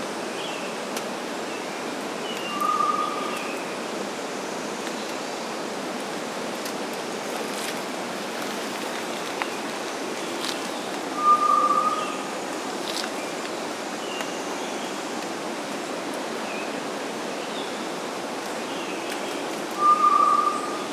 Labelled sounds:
Grey Tinamou (Tinamus tao)
- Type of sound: song